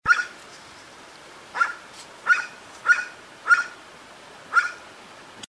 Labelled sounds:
Brazilian Merganser (Mergus octosetaceus)
- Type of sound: call
- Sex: male
- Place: Patrocínio, Minas Gerais State, Brazil
- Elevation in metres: 950
- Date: 2015-06-22 07:30